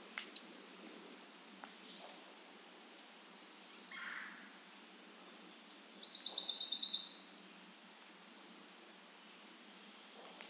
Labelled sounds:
Cerulean Warbler (Setophaga cerulea)